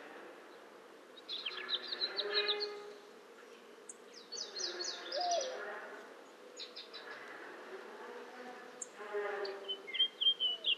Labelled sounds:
Mourning Dove (Zenaida macroura)
- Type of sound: nest coo